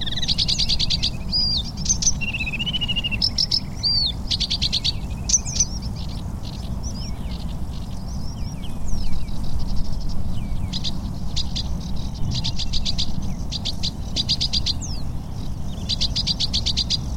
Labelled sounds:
Sedge Warbler (Acrocephalus schoenobaenus)
- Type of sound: song